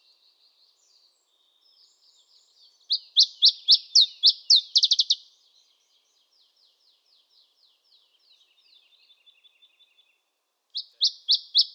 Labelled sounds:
Iberian Chiffchaff (Phylloscopus ibericus)
- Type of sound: song